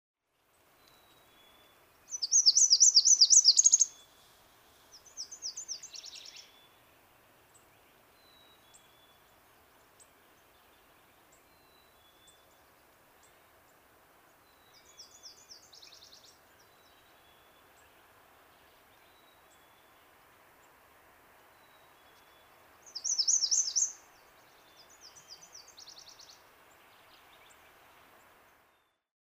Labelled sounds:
Nashville Warbler (Leiothlypis ruficapilla)
- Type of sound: call, song
- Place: Huron National Forest, near Mio, Michigan, United States
- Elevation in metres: 360
- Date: 2011-05-16 07:17